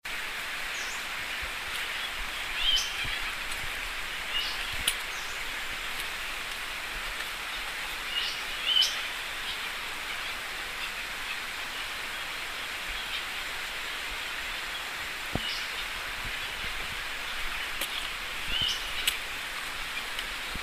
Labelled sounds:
Olive Bulbul (Iole viridescens)
- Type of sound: call
- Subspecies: viridescens
- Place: Taksinmaharat national park, Tambon Mae Tho, Amphoe Mueang Tak, Chang Wat Tak, Thailand
- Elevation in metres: 550
- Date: 2011-11-28 15:30